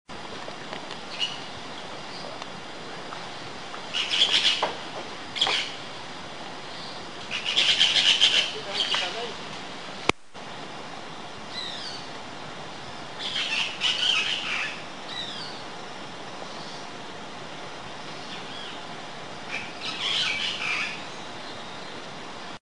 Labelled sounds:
Short-tailed Parrot (Graydidascalus brachyurus)
- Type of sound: call
- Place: Reserva de Desenvolvimento Sustentável Amanã, Amazonas, Brazil
- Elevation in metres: 70
- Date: 2004-02-18 16:00